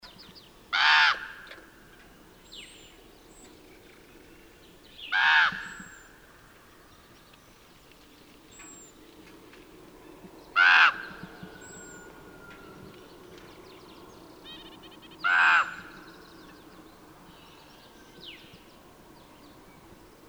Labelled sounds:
Northern Raven (Corvus corax)
- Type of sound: call
- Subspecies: sinuatus
- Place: Divisadero, Barranca del Cobre, Chihuahua, Mexico
- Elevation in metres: 2200
- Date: 2013-08-12 05:48
- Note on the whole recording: perched bird (age?)